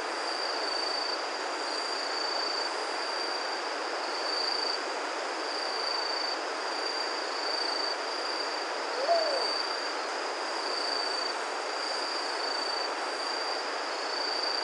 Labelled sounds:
African Wood Owl (Strix woodfordii)
- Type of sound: call